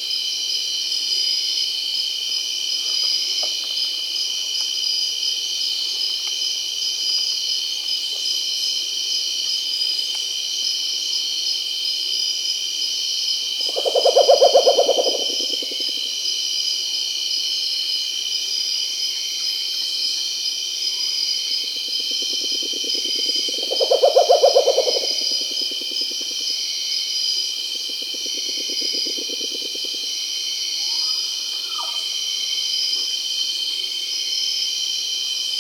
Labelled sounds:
Band-bellied Owl (Pulsatrix melanota)